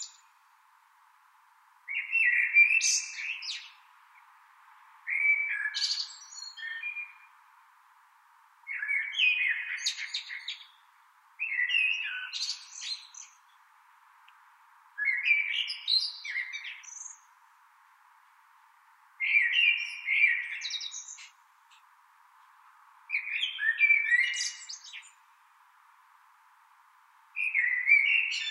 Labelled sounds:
Common Blackbird (Turdus merula)
- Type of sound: song